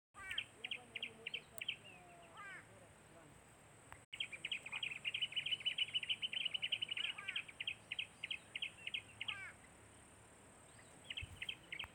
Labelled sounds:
Banded Parisoma (Curruca boehmi)
- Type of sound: song
- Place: oljoro arusha, Tanzania
- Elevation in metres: 1000
- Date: 2020-02-14 15:14